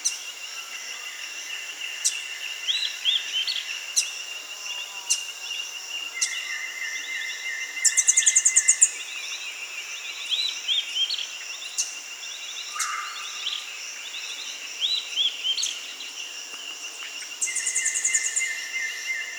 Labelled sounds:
Yungas Tyrannulet (Phyllomyias weedeni)
- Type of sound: song